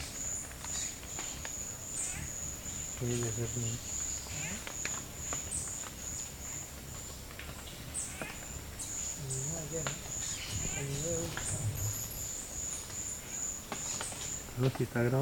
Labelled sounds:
Short-billed Honeycreeper (Cyanerpes nitidus)